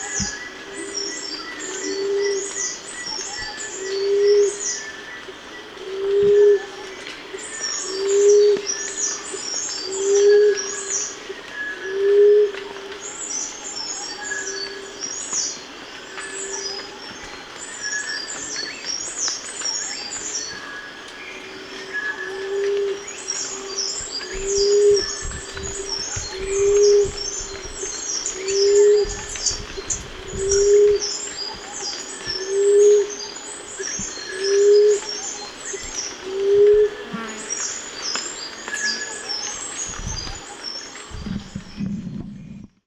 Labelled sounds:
Common Emerald Dove (Chalcophaps indica)
- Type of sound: call